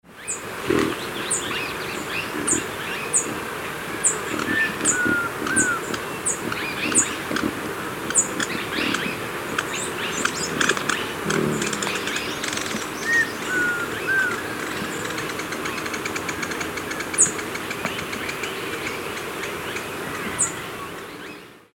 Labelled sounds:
Amazilia Hummingbird (Amazilis amazilia)
- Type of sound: call
- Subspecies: azuay
- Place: Azuay: upper Yunguilla Valley, Ecuador
- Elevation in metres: 1650
- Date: 2002-03-02 9:12